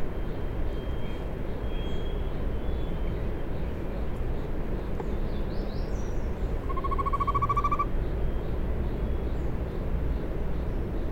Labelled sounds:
Rufous-tailed Antthrush (Chamaeza ruficauda)